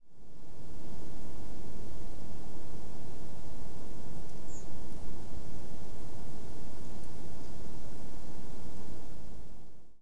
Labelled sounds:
Redwing (Turdus iliacus)
- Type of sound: aberrant, nocturnal flight call
- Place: Robertsfors Ö, Robertsfors Municipality, Västerbottens län, Sweden
- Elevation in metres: 0
- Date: 2022-09-04 03:30